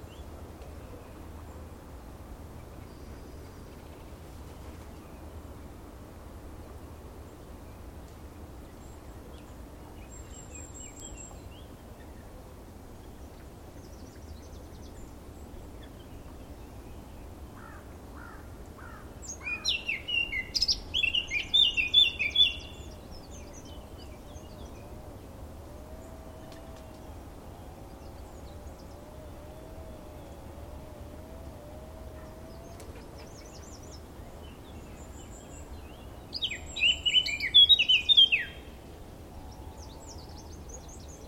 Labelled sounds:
Eurasian Blackcap (Sylvia atricapilla)
- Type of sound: song